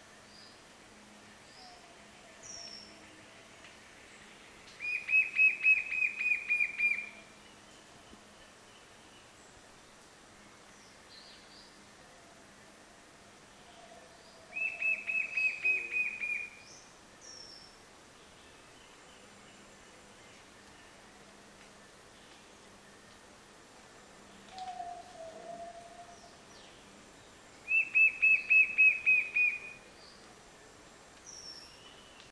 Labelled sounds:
White-shouldered Fire-eye (Pyriglena leucoptera)
- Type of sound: song